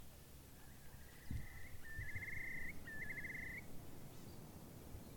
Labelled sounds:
Hudsonian Whimbrel (Numenius hudsonicus)
- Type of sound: song
- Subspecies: hudsonicus
- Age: adult
- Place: Bolivar (near Bolívar), Muisne, Esmeraldas, Ecuador
- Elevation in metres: 0
- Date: 2020-10-31 06:00
- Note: Recorded with a Huawei P20 Mate + Rhode Video MicMe + RecForge II App. Record in .wav at 48000 Hz